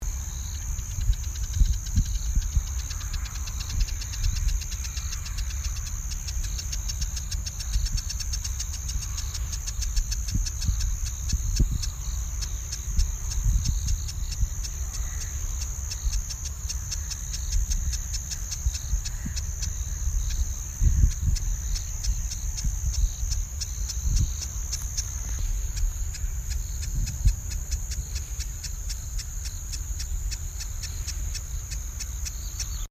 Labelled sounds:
Lanceolated Warbler (Locustella lanceolata)
- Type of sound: call
- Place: Gaoyang Road, Kinmen, Taiwan
- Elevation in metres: 20
- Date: 2016-12-01 13:30